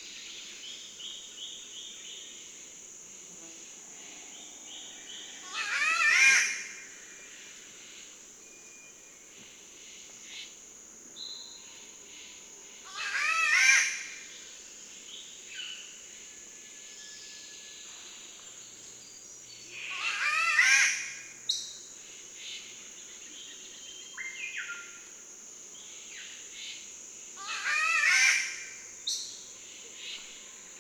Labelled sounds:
Spotted Catbird (Ailuroedus maculosus)
- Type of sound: call